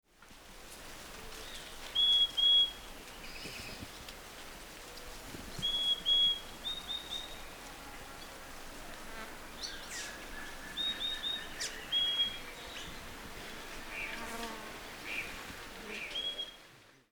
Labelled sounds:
Finsch's Euphonia (Euphonia finschi)
- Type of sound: call
- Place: Karasabai, Guyana
- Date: 2010-11-18